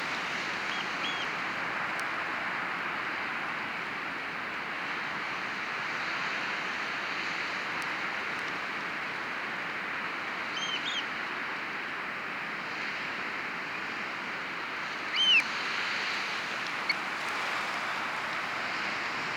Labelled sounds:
Eurasian Oystercatcher (Haematopus ostralegus)
- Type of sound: nocturnal flight call
- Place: Île-de-Sein, Finistère, Bretagne, France
- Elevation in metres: 0
- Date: 2019-10-09 01:00